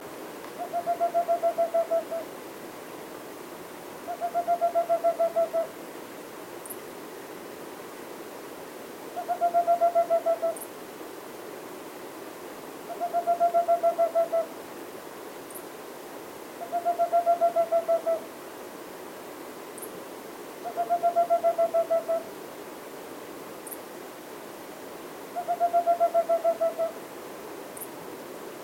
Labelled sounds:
Whiskered Screech Owl (Megascops trichopsis)
- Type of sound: call
- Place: Pinery Canyon upper campground, Coronado National Forest, Cochise County, Arizona, United States
- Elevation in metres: 2100
- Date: 2014-11-09 18:58
- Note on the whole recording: Seen near the campground. Habitat: mixed pine-juniper-oak forest. Equipment: Olympus LS-10, Telinga 22 inch dish, Sennheiser ME62 microphone. Modifications to the file: cropped